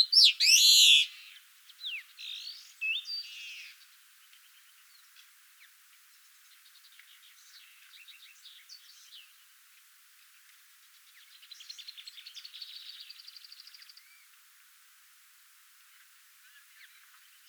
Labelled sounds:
Long-tailed Meadowlark (Leistes loyca)